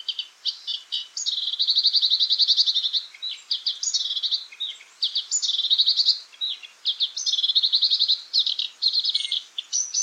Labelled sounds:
Eurasian Reed Warbler (Acrocephalus scirpaceus)
- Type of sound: song